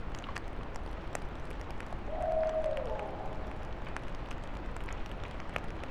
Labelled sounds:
Barred Owl (Strix varia)
- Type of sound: call
- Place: Hayesland Swamp Nature Sanctuary, Canada
- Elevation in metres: 260
- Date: 2019-02-15 03:50
- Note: Captured by field recorder station. Originally posted as Unknown call. Long-eared Owl and Great Horned Owl present in recordings earlier that night. Spectogram matches nicely to XC436990